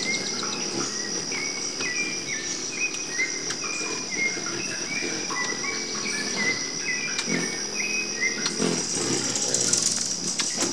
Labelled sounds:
Rufous-tailed Hummingbird (Amazilia tzacatl)
- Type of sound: call